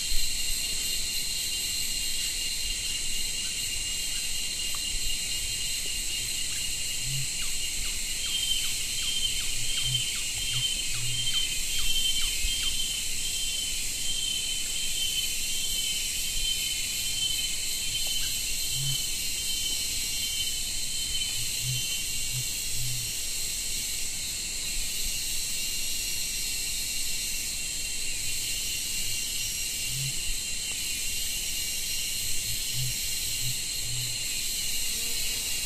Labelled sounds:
Blue-billed Curassow (Crax alberti)
- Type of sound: song